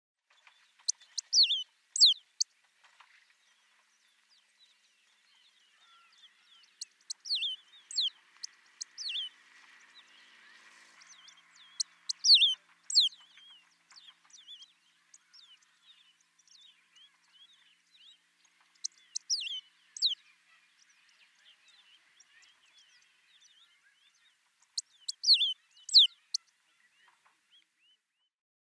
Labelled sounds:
Groundscraper Thrush (Turdus litsitsirupa)
- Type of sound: song
- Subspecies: simensis
- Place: Debre Libanos area, Ethiopia
- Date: 2015-12-01 10:00